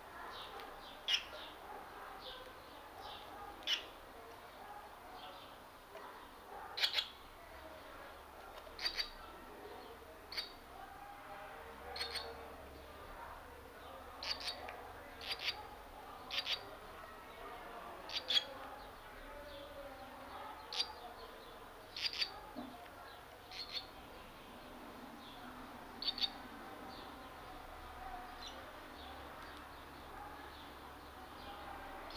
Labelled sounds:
Barn Swallow (Hirundo rustica)
- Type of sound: begging call